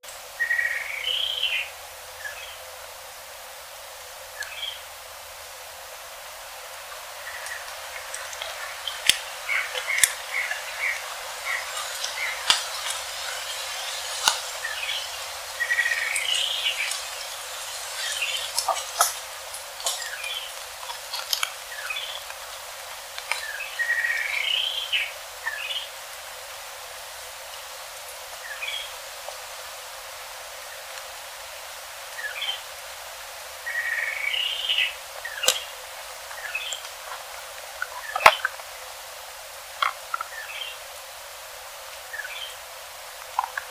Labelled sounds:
Rusty-winged Antwren (Herpsilochmus frater)
- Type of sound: call, song
- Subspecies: frater
- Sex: male
- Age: adult
- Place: RPPN Gargaú, Santa Rita-PB, Paraíba, Brazil
- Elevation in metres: 30
- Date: 2022-08-17 08:00